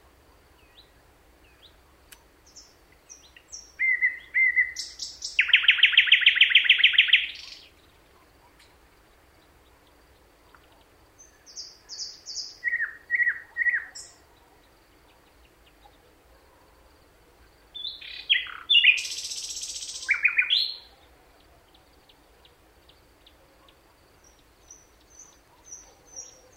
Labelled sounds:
Common Nightingale (Luscinia megarhynchos)
- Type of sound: song